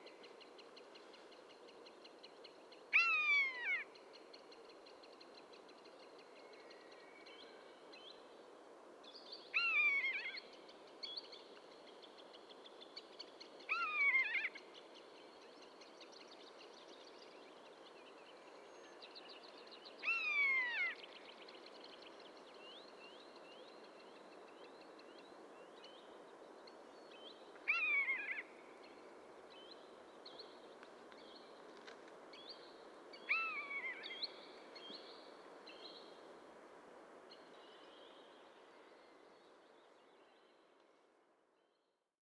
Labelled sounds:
Common Buzzard (Buteo buteo)
- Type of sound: alarm call